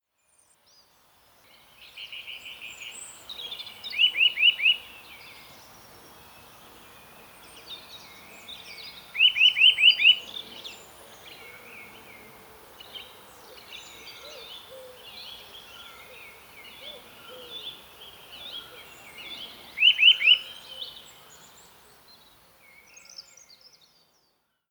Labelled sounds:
Eurasian Nuthatch (Sitta europaea)
- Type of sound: song
- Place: Borculo, Berkelland, Gelderland, Netherlands
- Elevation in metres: 20
- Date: 2018-03-27 09:40